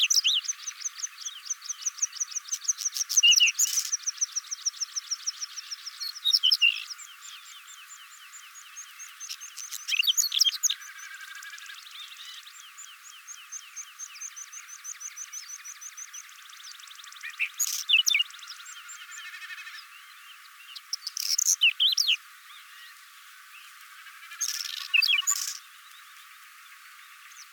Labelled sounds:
Whinchat (Saxicola rubetra)
- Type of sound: song